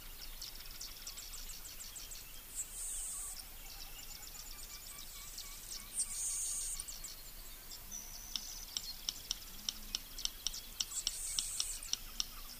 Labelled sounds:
Yellow Rail (Coturnicops noveboracensis)
- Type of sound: song